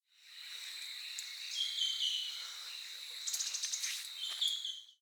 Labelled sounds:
Humblot's Flycatcher (Humblotia flavirostris)
- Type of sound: song
- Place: above Mvouni, Grand Comoro, Comoros
- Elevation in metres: 1300
- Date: 2012-11-08 11:00